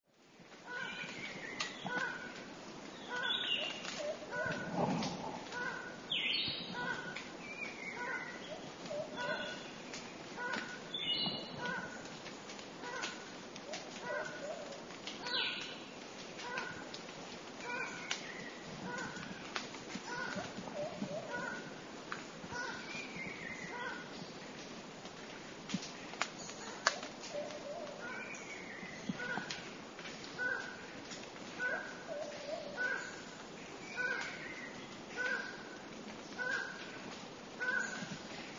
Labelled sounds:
Highland Tinamou (Nothocercus bonapartei)
- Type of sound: song
- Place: Río Blanco (Parte Alta), Cordillera del Cóndor, Ecuador
- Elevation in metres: 2100
- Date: 2017-02-14 08:30